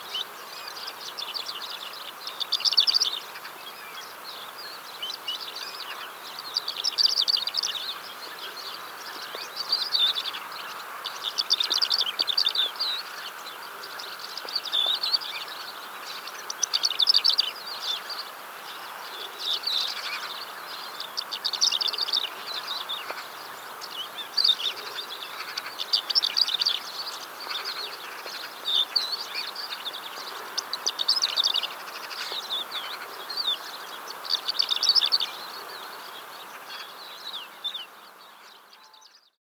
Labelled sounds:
Greater Short-toed Lark (Calandrella brachydactyla)
- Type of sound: song